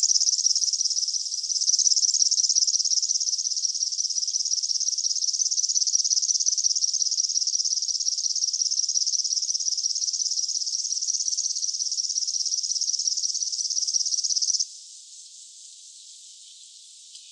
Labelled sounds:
River Warbler (Locustella fluviatilis)
- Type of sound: song